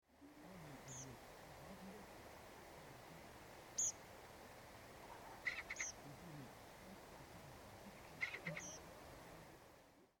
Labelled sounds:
Tree Pipit (Anthus trivialis)
- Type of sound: call
- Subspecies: trivialis
- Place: Mankhan, Khovd, Mongolia
- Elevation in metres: 1300
- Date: 2022-09-06 08:00